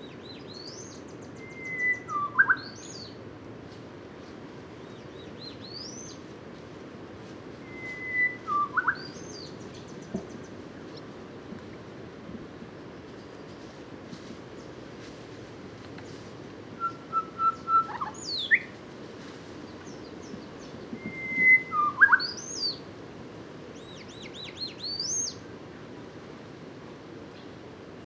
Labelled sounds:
Grey Shrikethrush (Colluricincla harmonica)
- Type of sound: song